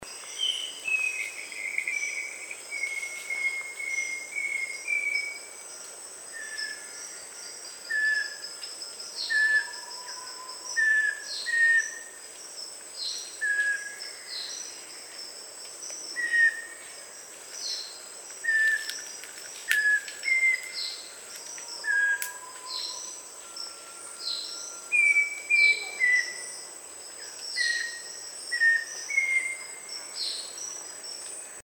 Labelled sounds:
Southern Nightingale-Wren (Microcerculus marginatus)
- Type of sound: song
- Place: Cristalino Jungle Lodge, MT, Brazil
- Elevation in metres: 260
- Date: 2003-11-26 08:16
- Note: terra firme forest - complete song - some interference at beginning from announcement (filtered out) of previous cut